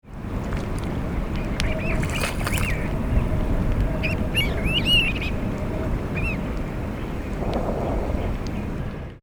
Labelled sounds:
Pacific Golden Plover (Pluvialis fulva)
- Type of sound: flight call
- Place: Nuuuli, Ituau, Eastern, United States
- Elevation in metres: 0
- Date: 2014-03-16 16:00
- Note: Some wind disturbance